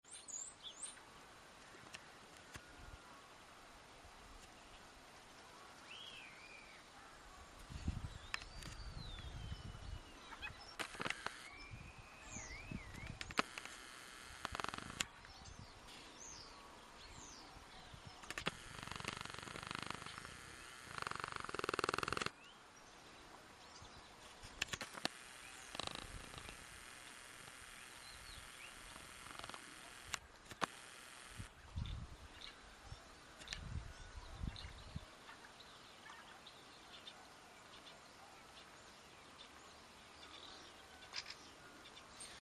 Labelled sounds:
Common Starling (Sturnus vulgaris)
- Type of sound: song
- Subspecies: vulgaris
- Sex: male
- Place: Toky, Pidvolochys'kyi district, Ternopil's'ka oblast, Ukraine
- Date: 2017-04-17 12:54
- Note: Imitation of several birds